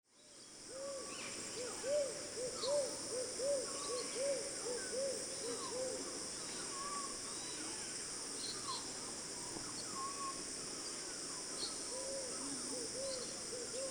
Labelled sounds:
Claret-breasted Fruit Dove (Ptilinopus viridis)
- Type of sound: song
- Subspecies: pectoralis
- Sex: male
- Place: Waigeo, Raja Ampat Islands, West Papua, Indonesia
- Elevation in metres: 750
- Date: 2014-12-28 17:27